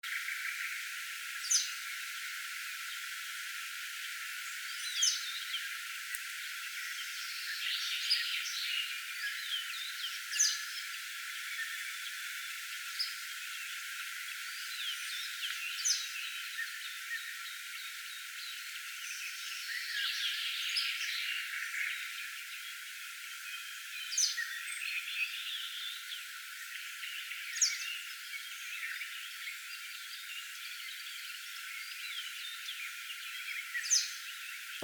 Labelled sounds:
White Wagtail (Motacilla alba)
- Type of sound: call
- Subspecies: alba
- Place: Cheboksary, gorod Cheboksary, Республика Чувашская - Чувашия, Russian Federation
- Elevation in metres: 190
- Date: 2014-05-26 19:00